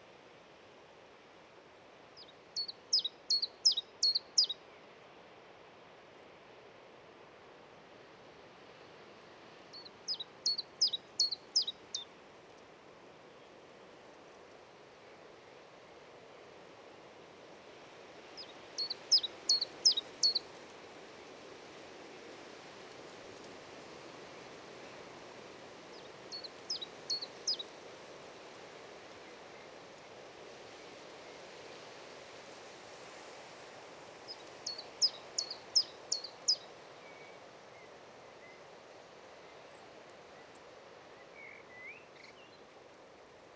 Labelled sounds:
Common Chiffchaff (Phylloscopus collybita)
- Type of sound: song